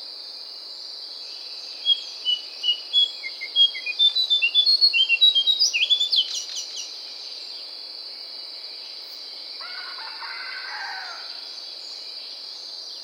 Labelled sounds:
Lesser Shortwing (Brachypteryx leucophris)
- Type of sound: song